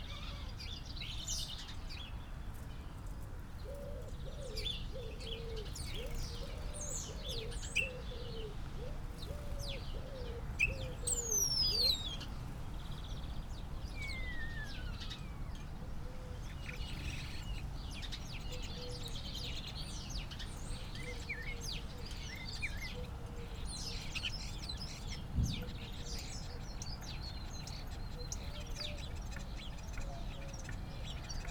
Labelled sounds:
Common Starling (Sturnus vulgaris)